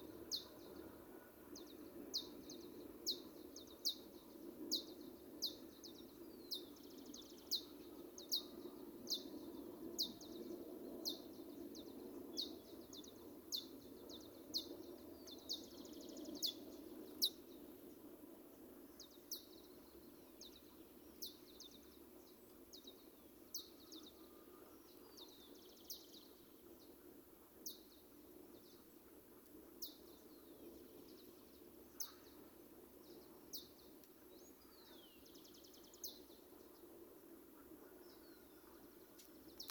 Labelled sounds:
Rufous-collared Sparrow (Zonotrichia capensis)
- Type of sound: song